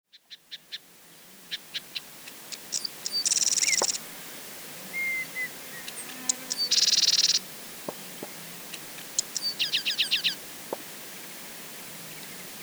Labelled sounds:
Grass Wren (Cistothorus platensis)
- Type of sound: canto
- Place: PARNA da Canastra - Parte alta, Sao Roque de Minas-MG, Minas Gerais, Brazil
- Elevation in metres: 1400
- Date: 2017-07-21 07:20
- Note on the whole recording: habitat:Cerrado de altitude; recorder:Sony PCM-M10; microphone:Sennheiser ME-066; volume setting:6.; weather:Ensolarado